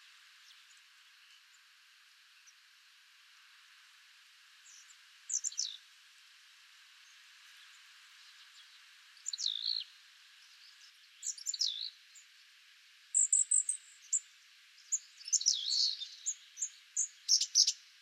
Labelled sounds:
Mexican Chickadee (Poecile sclateri)